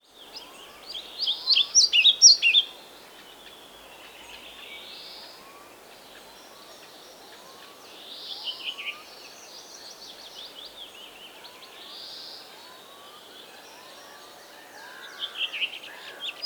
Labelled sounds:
European Pied Flycatcher (Ficedula hypoleuca)
- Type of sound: song
- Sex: male
- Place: Säräisniemi, Vaala, Kainuu, Finland
- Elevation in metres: 130
- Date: 2022-05-24 05:55